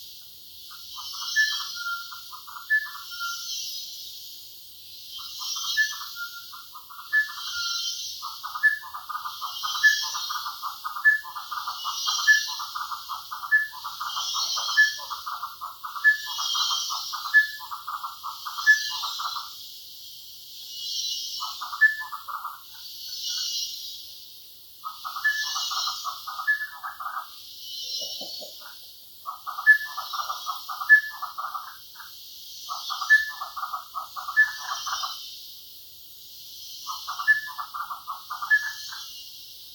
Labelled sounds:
Song Wren (Cyphorhinus phaeocephalus)
- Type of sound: call, duet, song
- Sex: female, male
- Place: San Carlos, Provincia de Alajuela, Costa Rica
- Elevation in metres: 550
- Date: 2021-09-12 11:00